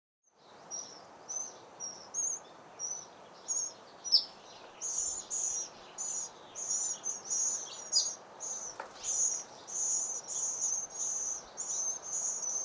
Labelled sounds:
Black Phoebe (Sayornis nigricans)
- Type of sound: begging call, call
- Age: adult
- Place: San Diego, San Diego County, California, United States
- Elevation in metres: 110
- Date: 2018-04-25 08:00
- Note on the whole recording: Begging calls of hatchlings in nest approximately 24 hours after hatching. Nest constructed on side of house, about 15 feet above ground. Remote recorder set up below. Rolled off low frequencies gently under 500 Hz to remove background & wind noise. Wings of adult audible flying to/from nest